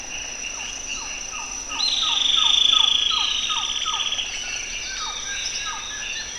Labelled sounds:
Streak-headed Woodcreeper (Lepidocolaptes souleyetii)
- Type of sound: song
- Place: Gran Sabana southern side, Bolivar, Venezuela
- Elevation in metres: 800
- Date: 2002-07-30 07:30
- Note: ID certainty 100%. (Archiv. tape 156 side A track 14 seq. A)